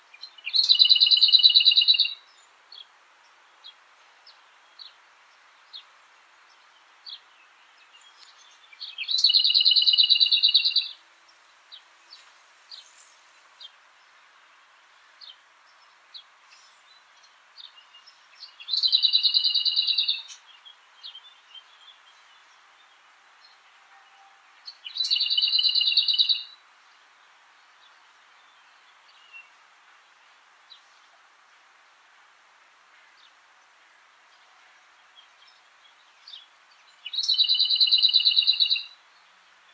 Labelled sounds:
Lesser Whitethroat (Curruca curruca)
- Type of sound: song
- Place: Münchenstein, Basel-Landschaft, Switzerland
- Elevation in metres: 280
- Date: 2019-06-13 08:30